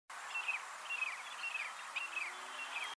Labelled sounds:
Grey Francolin (Ortygornis pondicerianus)
- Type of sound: call
- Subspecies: interpositus
- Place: Rajkot, Rajkot, Gujarat, India
- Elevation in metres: 120
- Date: 2018-11-25 18:30